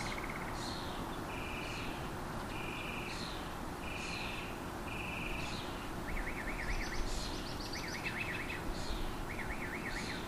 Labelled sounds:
Northern Mockingbird (Mimus polyglottos)
- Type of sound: song